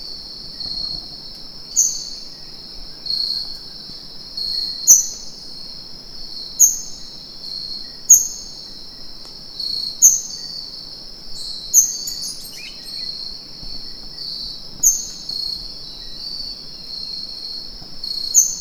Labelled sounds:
Buff-throated Saltator (Saltator maximus)